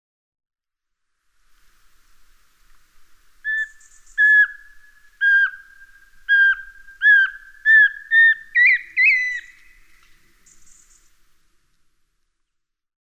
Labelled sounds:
Eurasian Pygmy Owl (Glaucidium passerinum)
- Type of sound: call, autumn call
- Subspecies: passerinum
- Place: Gmina Kościelisko (near Zakopane), tatrzański, małopolskie, Poland
- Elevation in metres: 1800
- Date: 2018-10-16 18:00